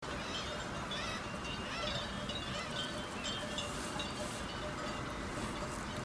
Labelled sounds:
Mediterranean Gull (Ichthyaetus melanocephalus)
- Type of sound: call
- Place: Paul de Lagos, Lagos, Faro, Portugal
- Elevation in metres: 30
- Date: 2019-08-27 18:59